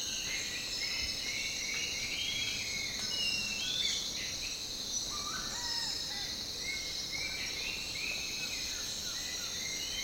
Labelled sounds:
Scaly-breasted Woodpecker (Celeus grammicus)
- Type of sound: song